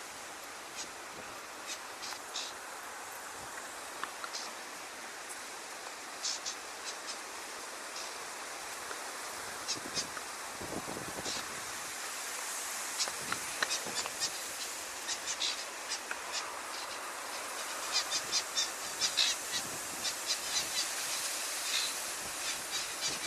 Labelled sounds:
Eurasian Reed Warbler (Acrocephalus scirpaceus)